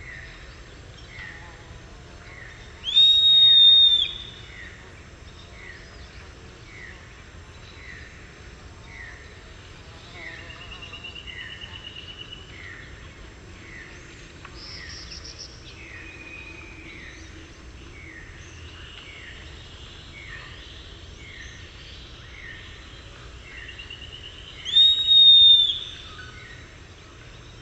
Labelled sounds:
Short-tailed Hawk (Buteo brachyurus)
- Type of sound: song